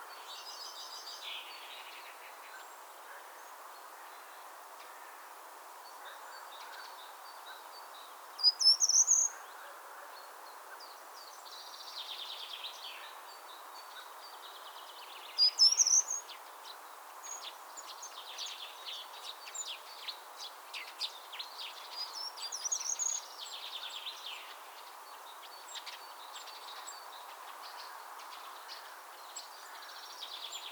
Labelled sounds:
Short-toed Treecreeper (Certhia brachydactyla)